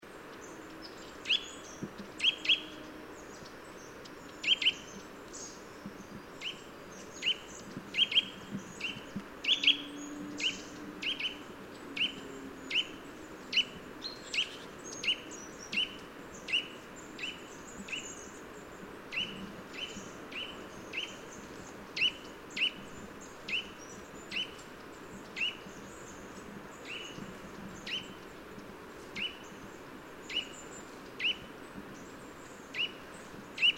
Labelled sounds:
Eurasian Nuthatch (Sitta europaea)
- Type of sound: song
- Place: Fageda de la Grevolosa, Osona, Catalunya, Spain
- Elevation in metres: 1000
- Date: 2020-02-08 09:40